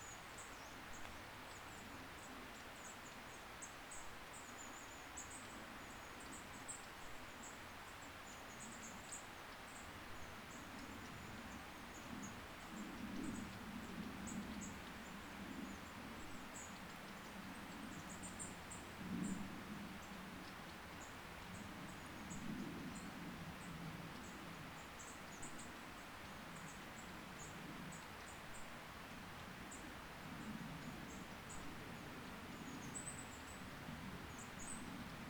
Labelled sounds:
Long-tailed Tit (Aegithalos caudatus)
- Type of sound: call